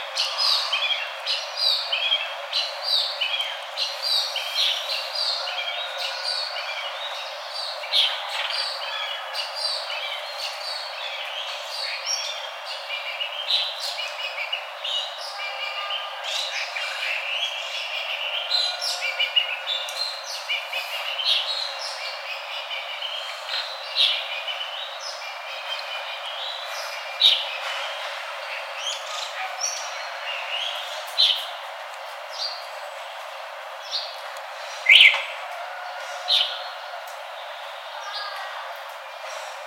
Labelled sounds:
Light-vented Bulbul (Pycnonotus sinensis)
- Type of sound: call